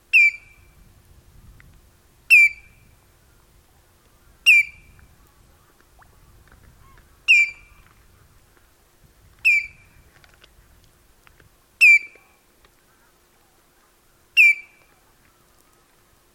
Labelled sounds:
Common Greenshank (Tringa nebularia)
- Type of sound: call